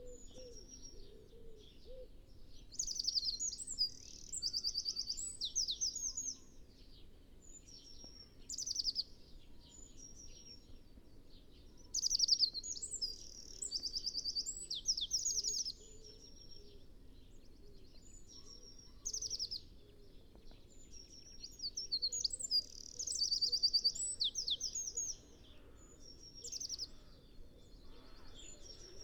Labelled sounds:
Eurasian Blue Tit (Cyanistes caeruleus)
- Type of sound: call, song
- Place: Ryedale District (near Helperthorpe), North Yorkshire, England, United Kingdom
- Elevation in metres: 80
- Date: 2017-05-01 05:23